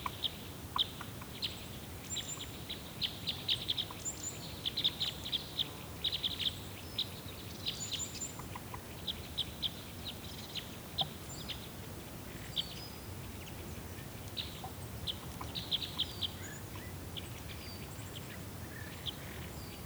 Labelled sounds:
Red Crossbill (Loxia curvirostra)